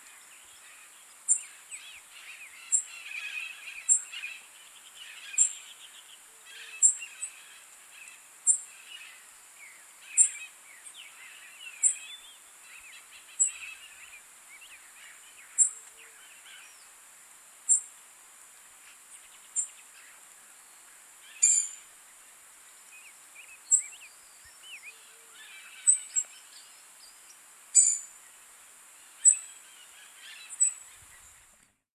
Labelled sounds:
Buff-bridled Inca Finch (Incaspiza laeta)
- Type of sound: call